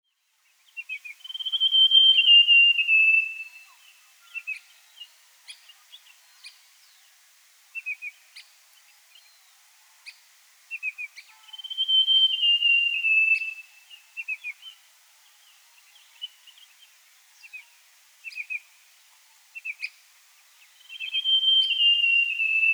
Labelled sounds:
Grey-capped Pygmy Woodpecker (Yungipicus canicapillus)
- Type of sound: call
- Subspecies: kaleensis
- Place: Heilongtan Park, Lijiang, Yunnan, China
- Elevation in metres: 2400
- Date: 2021-07-10 09:30